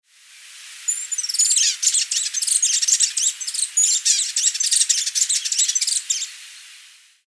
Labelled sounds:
Cinereous Warbling Finch (Microspingus cinereus)
- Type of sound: song
- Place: Acambuco, Tartagal, Salta, Argentina
- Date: 2005-08-10